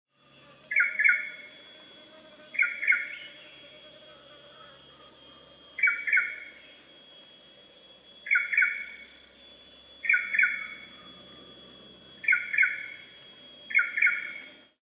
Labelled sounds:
Greater Racket-tailed Drongo (Dicrurus paradiseus)
- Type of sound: song
- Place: Yong trail. Taman Negara, Pahang, Malaysia
- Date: 2014-05-31 10:00